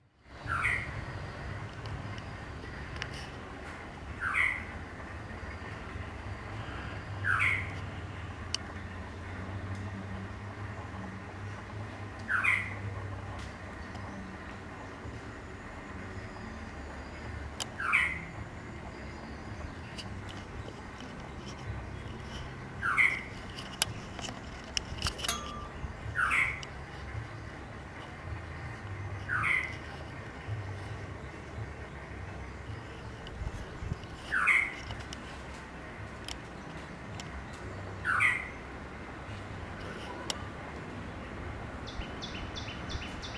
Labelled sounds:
Black-hooded Oriole (Oriolus xanthornus)
- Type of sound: call
- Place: Kegalle, Kegalle, Sabaragamuwa Province, Sri Lanka
- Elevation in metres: 500
- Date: 2016-01-30 11:30
- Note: Has a black hood. Bright yellow with black on wings and black tail with yellow edges. Common in forests, gardens almost anywhere with trees